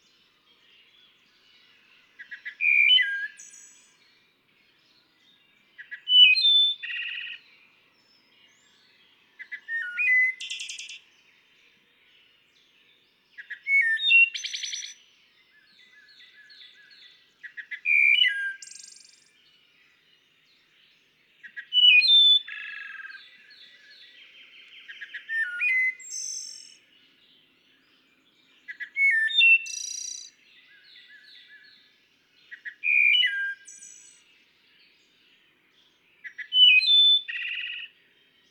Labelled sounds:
Wood Thrush (Hylocichla mustelina)
- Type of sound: dawn song